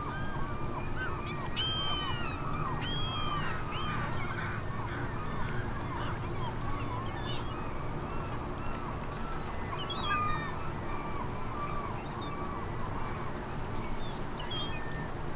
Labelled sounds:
Glaucous-winged Gull (Larus glaucescens)
- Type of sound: call